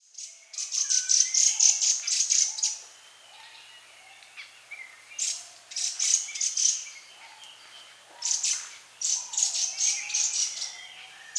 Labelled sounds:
Yellow-bellied Warbler (Abroscopus superciliaris)
- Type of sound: alarm call, song
- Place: Khlong Suan, Khlong Saeng Wildlife Sanctuary, Suratthani Province, Thailand
- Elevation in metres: 110
- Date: 2016-03-08 08:40
- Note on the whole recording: An individual seen responding to Ashy Drongo (leucogenis) alarm call. YBWA alarm is continued with song appended at 1:23. Highly disturbed location on a 23ha reservoir island; location bamboo dominated, with no remaining primary growth